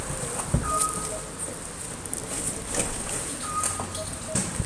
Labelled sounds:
Eurasian Scops Owl (Otus scops)
- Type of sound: call
- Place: Arrondissement de Sartène (near Bonifacio), Corse-du-Sud, Corse, France
- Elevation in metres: 20
- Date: 2023-10-07 20:42